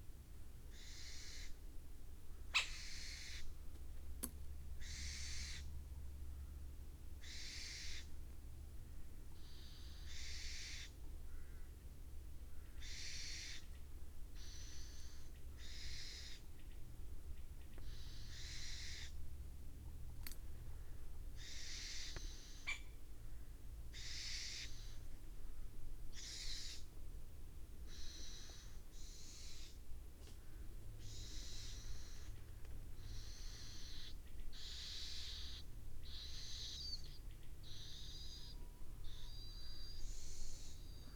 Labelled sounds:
Little Owl (Athene noctua)
- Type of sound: call